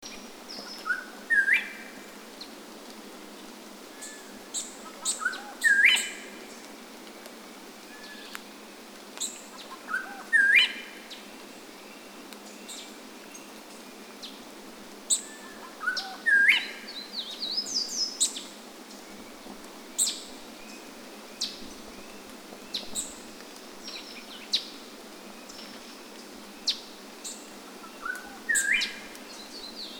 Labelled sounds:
Golden-winged Cacique (Cacicus chrysopterus)
- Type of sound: call, song
- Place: São Miguel Arcanjo, São Paulo, Brazil
- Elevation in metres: 800
- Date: 2016-10-04 07:00
- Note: FCF2009 - Fonoteca Casa da Floresta